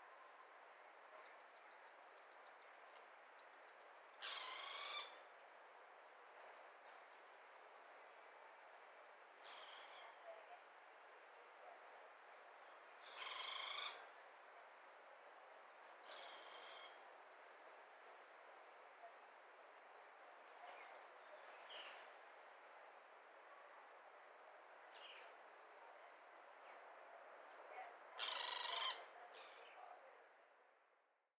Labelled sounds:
Boat-billed Flycatcher (Megarynchus pitangua)
- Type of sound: call